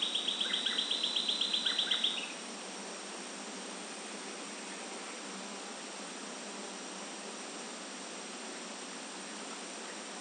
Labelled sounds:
Silvered Antbird (Sclateria naevia)
- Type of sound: song